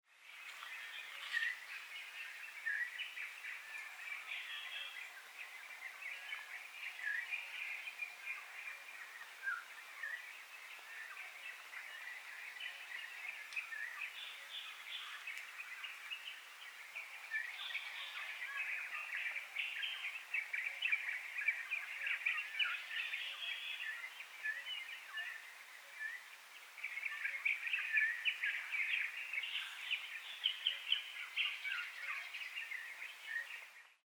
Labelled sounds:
Slender-billed Greenbul (Stelgidillas gracilirostris)
- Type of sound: call
- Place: Mubwindi trail, Ruhija, Bwindi Impenetrable Forest, Uganda
- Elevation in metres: 2200
- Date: 2015-02-27 07:32